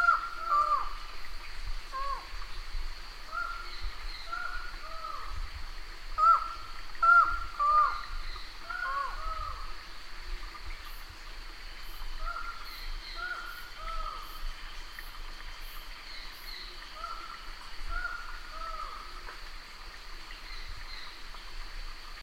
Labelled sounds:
Buckley's Forest Falcon (Micrastur buckleyi)